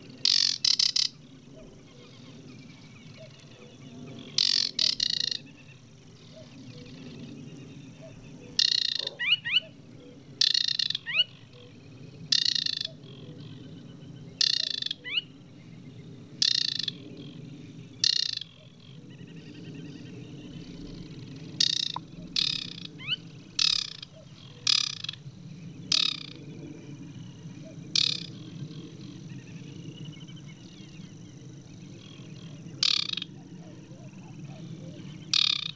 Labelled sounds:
Aquatic Warbler (Acrocephalus paludicola)
- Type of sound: song